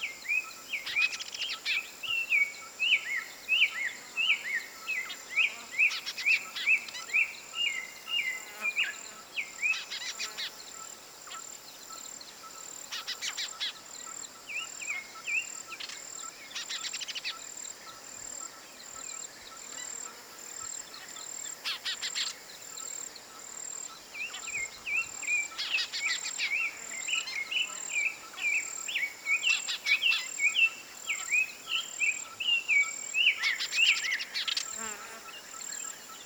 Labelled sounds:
African Thrush (Turdus pelios)
- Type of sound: song